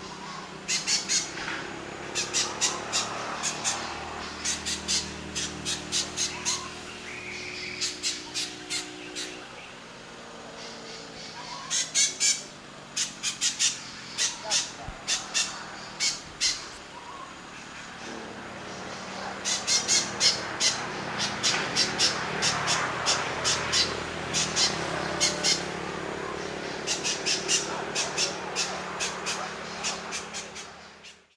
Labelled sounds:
Indonesian Honeyeater (Lichmera limbata)
- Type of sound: call